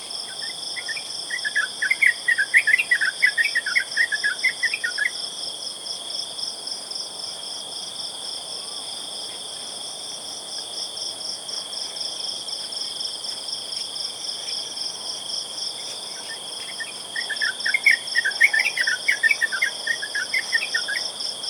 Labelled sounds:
Yellow-vented Bulbul (Pycnonotus goiavier)
- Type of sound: song
- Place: Jurong Lake Gardens, Singapore
- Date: 2022-01-22 06:49